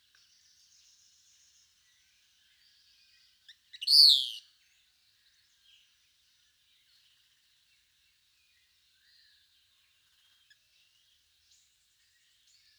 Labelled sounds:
Thick-billed Kingbird (Tyrannus crassirostris)
- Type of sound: call